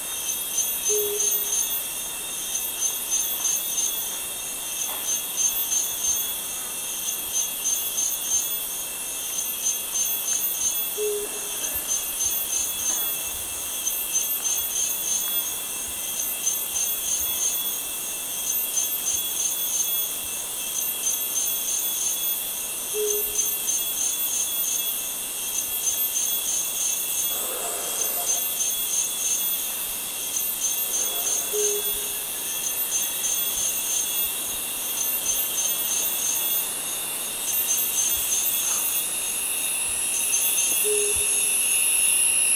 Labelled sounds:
Amethyst Brown Dove (Phapitreron amethystinus)
- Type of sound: call
- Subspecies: amethystinus
- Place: PICOP, Philippines
- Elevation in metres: 160
- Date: 2014-03-26 12:30